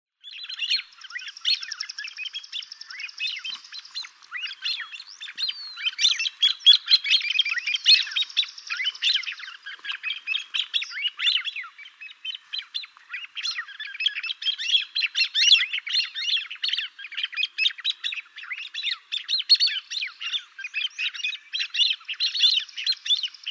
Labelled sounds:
Grey-winged Francolin (Scleroptila afra)
- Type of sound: call
- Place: Sani Pass road, Kwazulu-Natal, South Africa
- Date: 2014-10-28 15:00